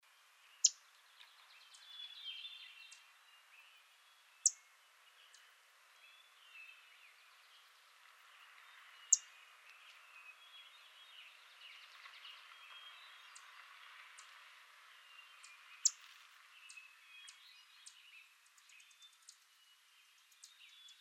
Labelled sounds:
Grace's Warbler (Setophaga graciae)
- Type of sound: call
- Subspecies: graciae
- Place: Arcadia Campground, Pinalenos, Graham County, Arizona, United States
- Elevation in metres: 2000
- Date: 2015-06-02 18:51
- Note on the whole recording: looks like a female; calling from 3m up in a conifer